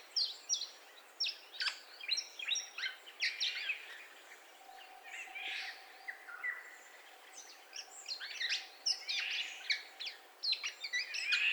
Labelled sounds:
Eurasian Golden Oriole (Oriolus oriolus)